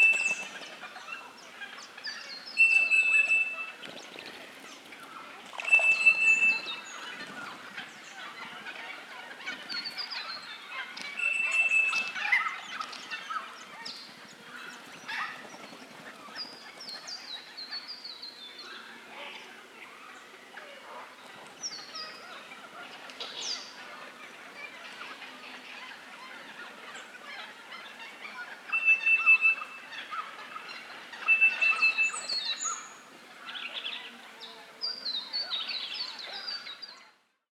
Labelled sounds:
Eastern Rosella (Platycercus eximius)
- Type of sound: song